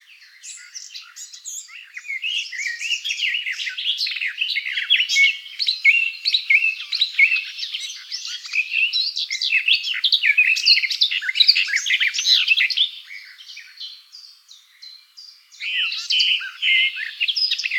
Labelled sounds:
Garden Warbler (Sylvia borin)
- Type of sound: song
- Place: Siebentischwald, Augsburg, Bavarian Swabia, Bavaria, Germany
- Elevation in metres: 500
- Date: 2013-05-25 08:00